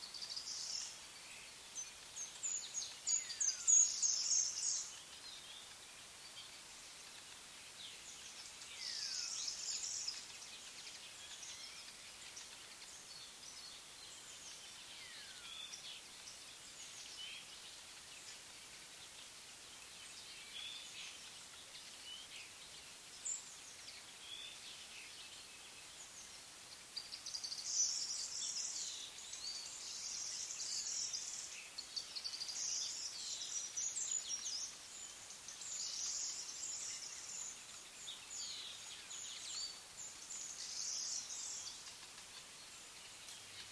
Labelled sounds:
Short-toed Treecreeper (Certhia brachydactyla)